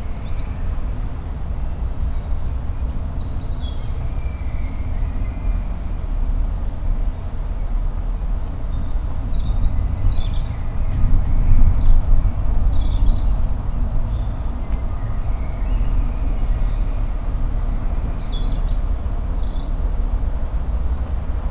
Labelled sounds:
European Robin (Erithacus rubecula)
- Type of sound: song